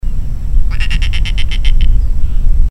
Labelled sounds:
Snail Kite (Rostrhamus sociabilis)
- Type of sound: call
- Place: Reservatório do Guarapiranga, São Paulo, SP, Brazil
- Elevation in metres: 750
- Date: 2010-09-17 10:00